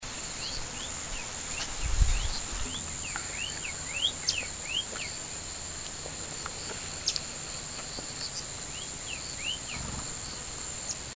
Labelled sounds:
Black-faced Tanager (Schistochlamys melanopis)
- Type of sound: song
- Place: Finca Las Delicias - Valparaíso, Caquetá, Colombia
- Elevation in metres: 240
- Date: 2021-04-03 14:30
- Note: individuos posado sobre árbol en área de pasturas con arboles dispersos , vocalización tenue